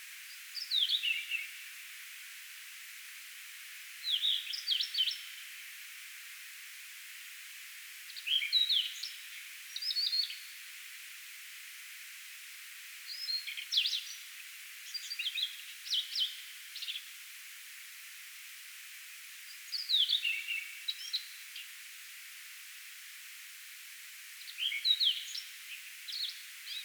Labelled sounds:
Siberian Rubythroat (Calliope calliope)
- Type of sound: song